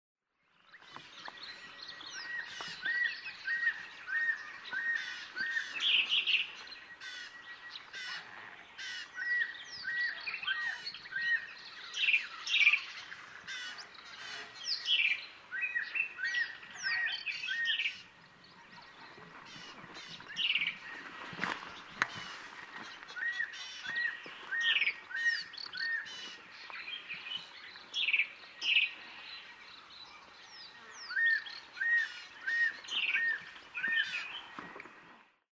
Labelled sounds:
Common Scimitarbill (Rhinopomastus cyanomelas)
- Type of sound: song
- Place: Mkhuze Game Reserve, Kwazulu-Natal, South Africa
- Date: 2014-11-05 08:00